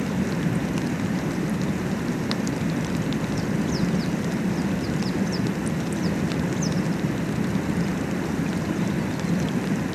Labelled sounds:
Western Yellow Wagtail (Motacilla flava)
- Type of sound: flight call
- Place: Ireland (near Ballyvoge), Cork, County Cork, Ireland
- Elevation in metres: 50
- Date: 2021-09-09 07:30